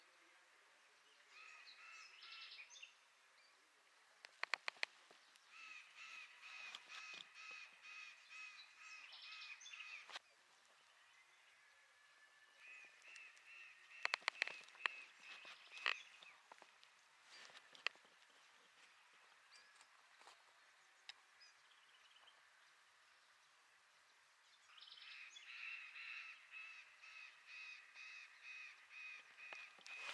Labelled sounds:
Chestnut-fronted Macaw (Ara severus)
- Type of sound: call
- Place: Colosó, Sucre, Colombia
- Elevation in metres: 130
- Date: 2016-12-04 11:05
- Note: Original recording filtered. Error in original identification corrected 22 feb 2017